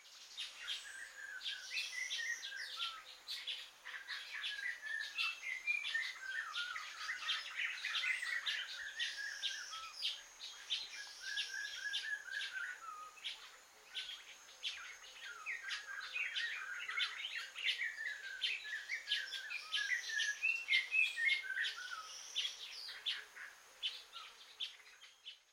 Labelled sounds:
Grey-headed Bristlebill (Bleda canicapillus)
- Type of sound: song
- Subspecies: morelorum
- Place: Forêt de Diembéring, Oussouye, Casamance, Senegal
- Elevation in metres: 20
- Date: 2016-10-15 09:30